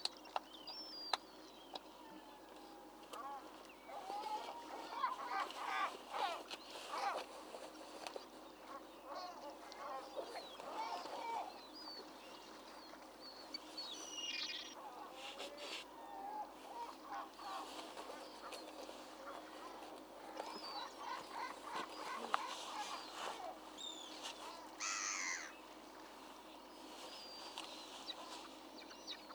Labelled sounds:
Glaucous Gull (Larus hyperboreus)